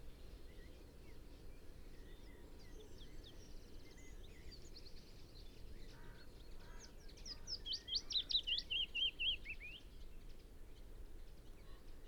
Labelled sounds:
Willow Warbler (Phylloscopus trochilus)
- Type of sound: song